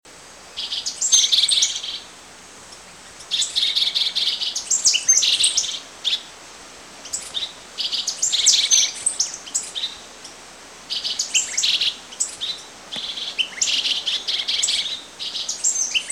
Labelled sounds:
Olive-backed Euphonia (Euphonia gouldi)
- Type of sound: song
- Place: La Selva, Sarapiqui, Heredia, Costa Rica
- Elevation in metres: 35
- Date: 1993-12-06